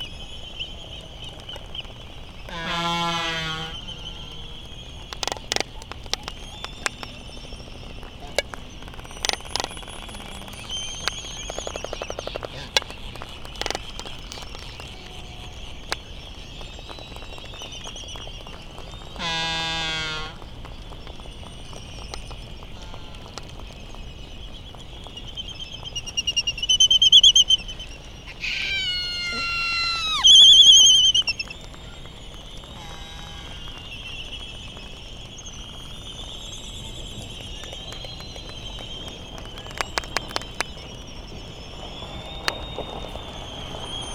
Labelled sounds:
Laysan Albatross (Phoebastria immutabilis)